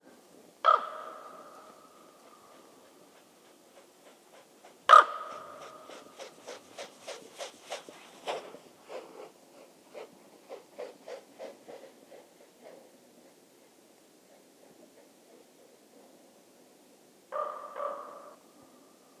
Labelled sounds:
Northern Raven (Corvus corax)
- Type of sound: call
- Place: Överrödå, Umeå, Västerbottens län, Sweden
- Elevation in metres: 280
- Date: 2017-10-12 09:00